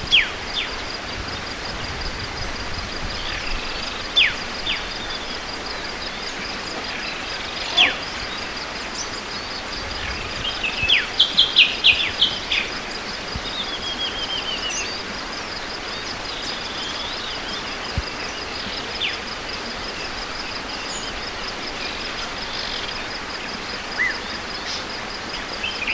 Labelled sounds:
Black-backed Puffback (Dryoscopus cubla)
- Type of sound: call